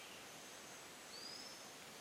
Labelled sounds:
White-browed Purpletuft (Iodopleura isabellae)
- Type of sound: call
- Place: Cidelândia, Reserva da Suzano, Maranhão: BR, Brazil
- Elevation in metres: 320
- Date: 2022-12-03 11:02